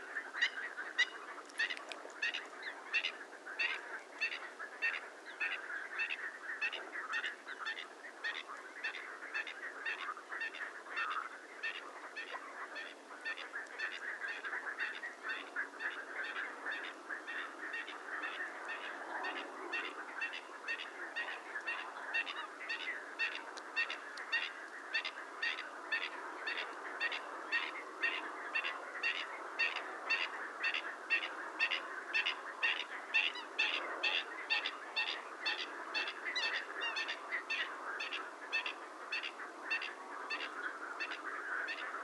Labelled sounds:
Black-winged Stilt (Himantopus himantopus)